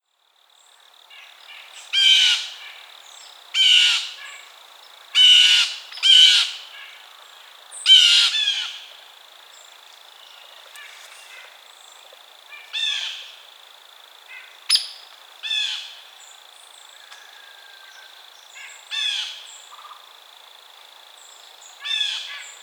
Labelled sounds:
Blue Jay (Cyanocitta cristata)
- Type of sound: call
- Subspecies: bromia
- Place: Camden Township (near New Germany), Carver County, Minnesota, United States
- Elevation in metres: 300
- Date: 2021-09-22 18:30